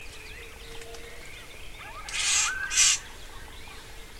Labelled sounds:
Spotted Wren (Campylorhynchus gularis)
- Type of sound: call
- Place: Cerro de San Juan, Nayarit, Mexico
- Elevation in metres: 1000
- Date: 2002-04-06 08:30
- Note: ID certainty 100%. (Archiv. tape 147 side A track 22 seq. B)